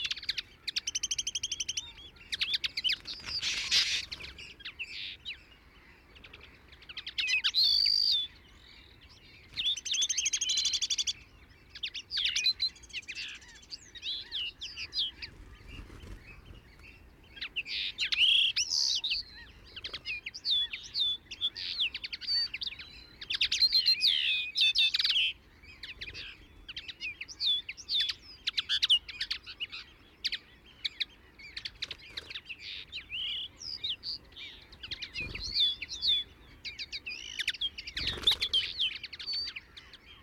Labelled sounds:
Common Linnet (Linaria cannabina)